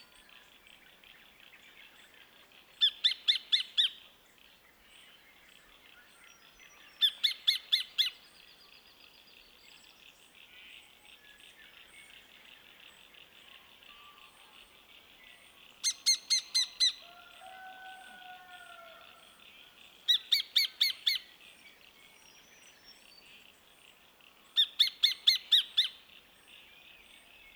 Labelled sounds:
Sacred Kingfisher (Todiramphus sanctus)
- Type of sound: song